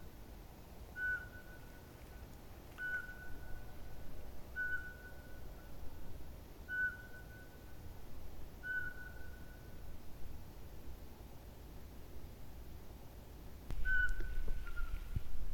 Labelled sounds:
Eurasian Pygmy Owl (Glaucidium passerinum)
- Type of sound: song